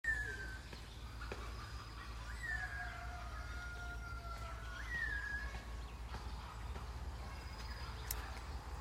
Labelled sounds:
Eurasian Jay (Garrulus glandarius)
- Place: Shangrao Shi, Jiangxi Sheng, China
- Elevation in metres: 70
- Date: 2021-04-26 12:30